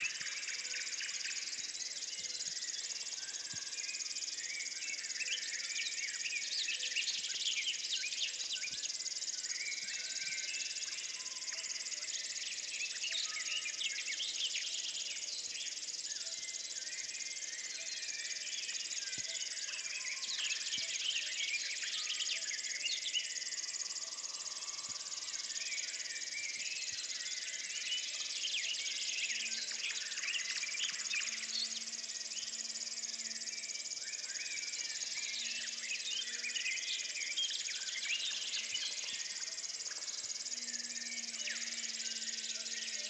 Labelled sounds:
River Warbler (Locustella fluviatilis)
- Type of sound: song
- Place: Soomaa National Park, Estonia
- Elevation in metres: 30
- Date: 2023-05-25 06:32